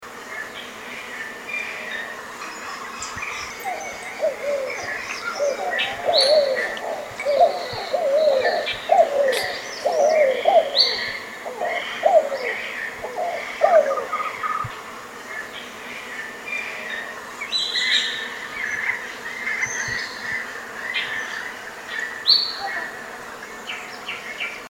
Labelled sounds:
Plain Pigeon (Patagioenas inornata)
- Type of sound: song
- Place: Najasa, Camagüey, Cuba
- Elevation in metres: 100
- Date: 2015-04-17